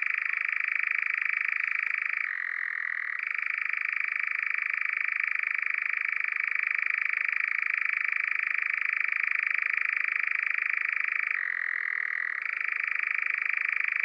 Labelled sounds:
European Nightjar (Caprimulgus europaeus)
- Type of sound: song